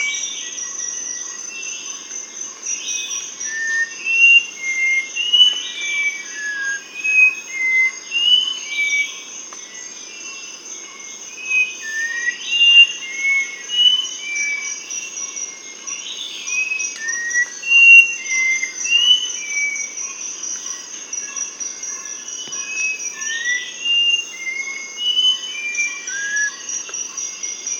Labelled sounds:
Sooty-capped Babbler (Malacopteron affine)
- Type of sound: song